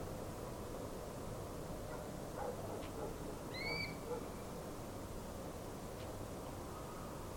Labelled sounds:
Little Grebe (Tachybaptus ruficollis)
- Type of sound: nocturnal flight call
- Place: Mouroux, Seine-et-Marne, Île-de-France, France
- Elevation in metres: 140
- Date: 2022-03-14 03:30